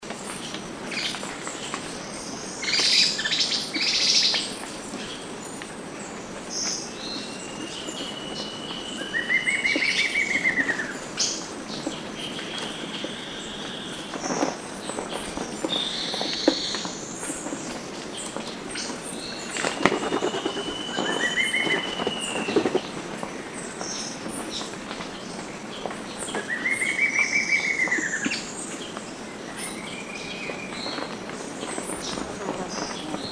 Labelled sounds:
Olive-green Tanager (Orthogonys chloricterus)
- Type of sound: call
- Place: Ubatuba, SP. Folha Seca, Brazil
- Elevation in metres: 10
- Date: 1999-02-28 09:20
- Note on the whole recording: edge of secondary humid forest - small flock in canopy